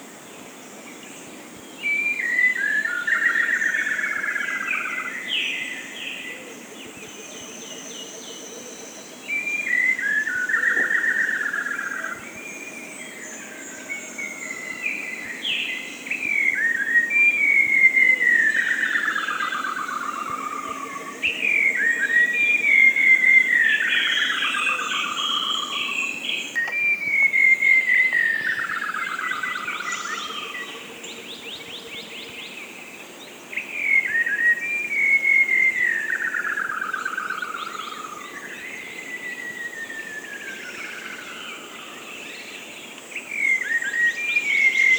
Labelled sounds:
White-browed Shama (Copsychus luzoniensis)
- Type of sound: song
- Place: Los Banos (near Los Baños), Laguna, Calabarzon, Philippines
- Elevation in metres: 170
- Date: 1985-03-15 06:30
- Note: Undergrowth of forest above the university campus